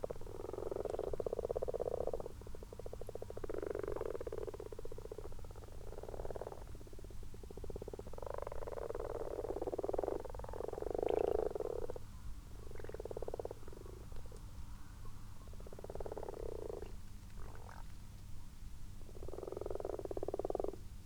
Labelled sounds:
Common Frog (Rana temporaria)
- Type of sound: advertisement call